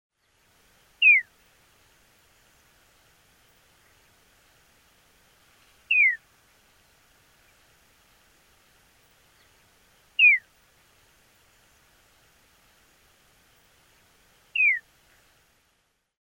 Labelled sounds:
Large Elaenia (Elaenia spectabilis)
- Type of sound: Call
- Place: Argentina Isla Irupe (rio San Javier), San Javier, Santa Fe, Argentina
- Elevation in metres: 40